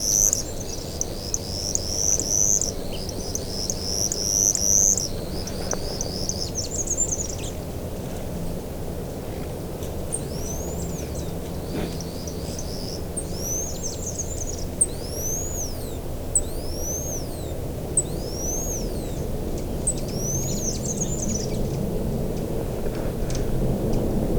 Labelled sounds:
Bumblebee Hummingbird (Selasphorus heloisa)
- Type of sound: song
- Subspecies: heloisa
- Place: Coajomulco, Huitzilac, Morelos, Mexico
- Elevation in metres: 2600
- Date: 2020-11-28 07:00